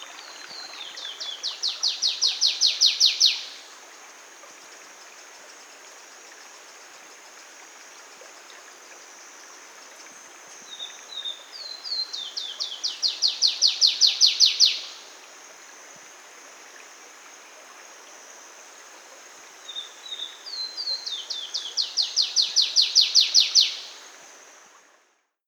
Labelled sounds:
Buff-rumped Warbler (Myiothlypis fulvicauda)
- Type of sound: song
- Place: Ibe Igar trail, Nusagandi, Panama
- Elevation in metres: 340
- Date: 2019-02-03 07:30